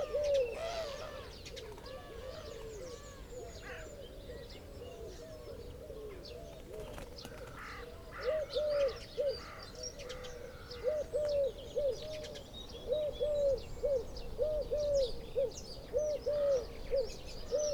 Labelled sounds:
Eurasian Collared Dove (Streptopelia decaocto)